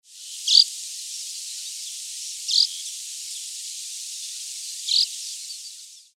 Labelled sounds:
Chilean Swallow (Tachycineta leucopyga)
- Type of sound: song
- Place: Arroyo Saladillo-Saladillo, Buenos Aires, Argentina
- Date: 2006-02-15